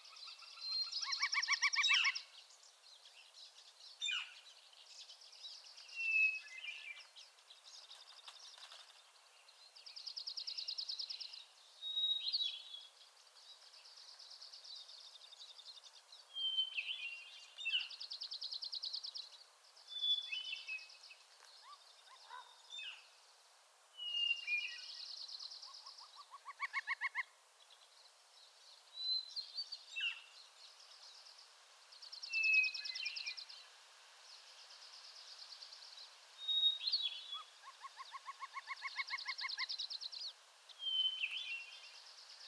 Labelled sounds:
Northern Flicker (Colaptes auratus)